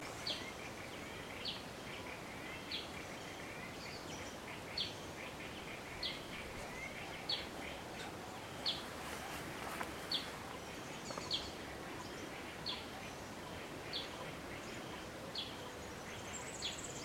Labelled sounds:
Black-headed Bulbul (Brachypodius melanocephalos)
- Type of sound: call
- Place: Karimganj, Assam, India
- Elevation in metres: 50
- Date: 2017-02-12 08:00